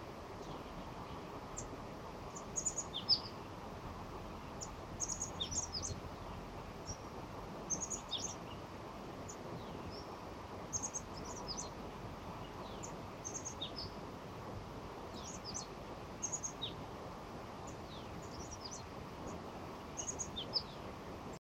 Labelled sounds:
Himalayan Black-lored Tit (Machlolophus xanthogenys)